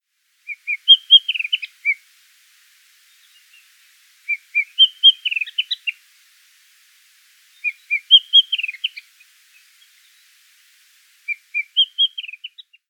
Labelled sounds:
Chestnut-vented Warbler (Curruca subcoerulea)
- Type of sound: song
- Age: adult
- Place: City of Matlosana, Southern DC, North West, South Africa
- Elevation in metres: 1400
- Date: 2020-03-03 17:00
- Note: Calling from single bush alongside farm road